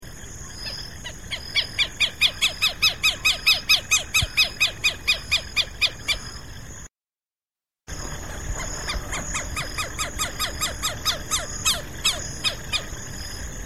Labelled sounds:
Southern Lapwing (Vanellus chilensis)
- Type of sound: alarm call
- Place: Flor d'Oro, Noel Kempff Mercado NP, Santa Cruz, Bolivia
- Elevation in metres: 200
- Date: 1993-04-08 6:15
- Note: On the airstrip